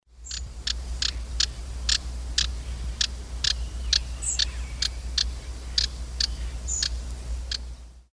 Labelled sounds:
Azara's Spinetail (Synallaxis azarae)
- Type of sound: call
- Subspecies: media
- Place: Napo: 'Cabañas San Isidro', 1-2 km SW Cosanga, Ecuador
- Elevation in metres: 2050